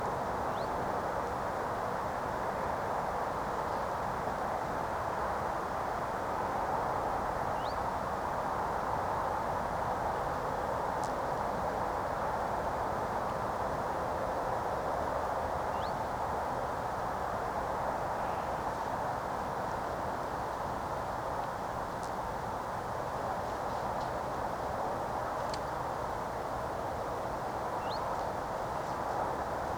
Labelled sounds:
Willow Warbler (Phylloscopus trochilus)
- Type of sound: nocturnal flight call
- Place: Forêt de Sénart (near Draveil), Essonne, Île-de-France, France
- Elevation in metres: 90
- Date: 2020-08-27 00:52
- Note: First time for me during night migration. Bird surely in flight. Direction seems to be South be a little uncertain